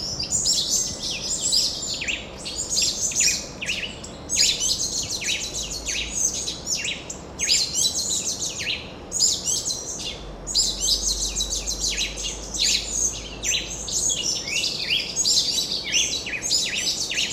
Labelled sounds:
Ochre-breasted Tanager (Chlorothraupis stolzmanni)
- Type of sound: song